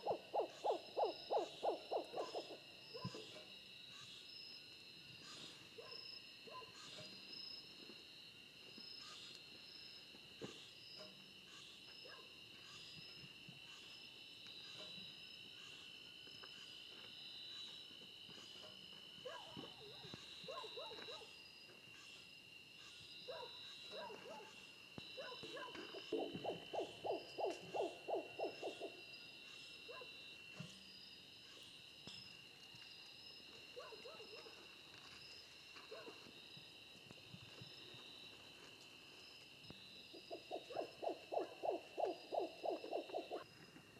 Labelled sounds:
Mottled Owl (Strix virgata)
- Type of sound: song